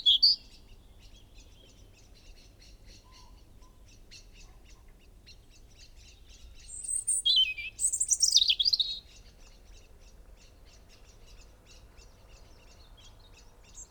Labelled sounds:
European Robin (Erithacus rubecula)
- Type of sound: song